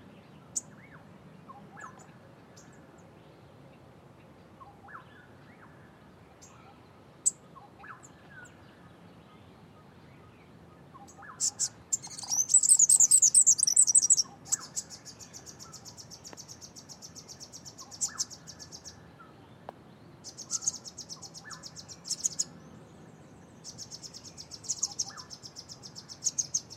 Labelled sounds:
Southern Double-collared Sunbird (Cinnyris chalybeus)